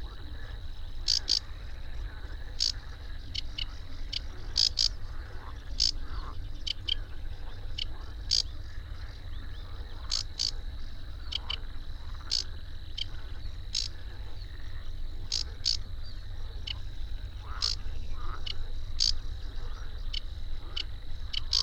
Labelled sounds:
Sedge Warbler (Acrocephalus schoenobaenus)
- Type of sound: song